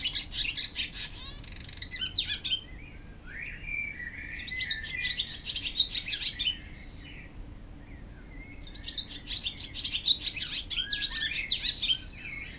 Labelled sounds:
Barn Swallow (Hirundo rustica)
- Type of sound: song
- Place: Ryedale District (near Helperthorpe), North Yorkshire, England, United Kingdom
- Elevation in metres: 80
- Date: 2016-07-05 03:50
- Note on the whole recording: Swallow song ... not filtered ... Olympus LS 11 integral mics ... in a shoe to keep it upright ... background noise